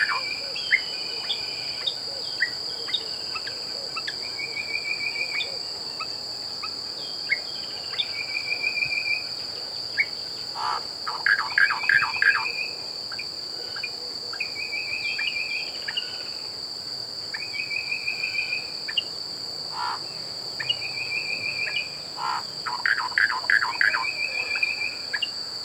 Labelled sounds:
Greater Swamp Warbler (Acrocephalus rufescens)
- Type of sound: song